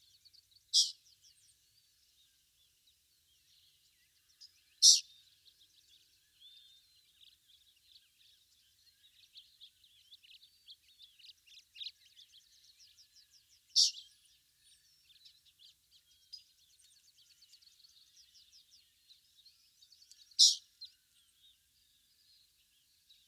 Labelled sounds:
Blue Grosbeak (Passerina caerulea)
- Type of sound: call